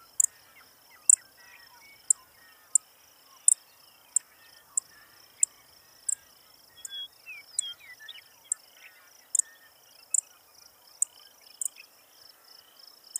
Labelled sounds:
Grasshopper Sparrow (Ammodramus savannarum)